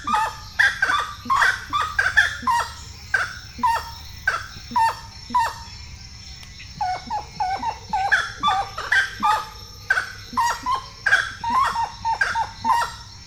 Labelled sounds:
Grey-cowled Wood Rail (Aramides cajaneus)
- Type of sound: song